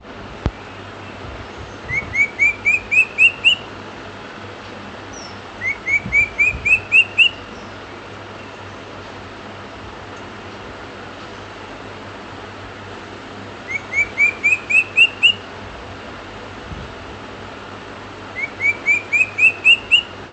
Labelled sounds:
Fork-tailed Drongo-Cuckoo (Surniculus dicruroides)
- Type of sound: call, song
- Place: Mumbai, Mumbai Suburban, Maharashtra, India
- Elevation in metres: 60
- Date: 2016-07-02 11:30